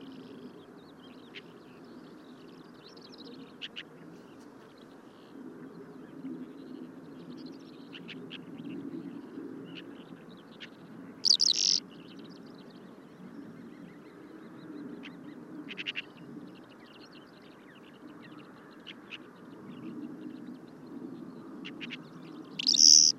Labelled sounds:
Calandra Lark (Melanocorypha calandra)
- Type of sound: song